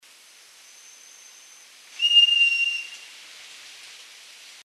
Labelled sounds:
Brown-winged Schiffornis (Schiffornis turdina)
- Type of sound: begging call
- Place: Estação Ecológica de Murici, Murici, Alagoas, Brazil
- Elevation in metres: 560
- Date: 2017-09-08 12:40
- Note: DCB 737-22